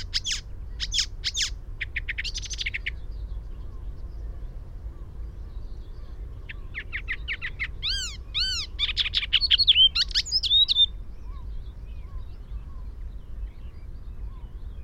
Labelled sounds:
Icterine Warbler (Hippolais icterina)
- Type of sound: song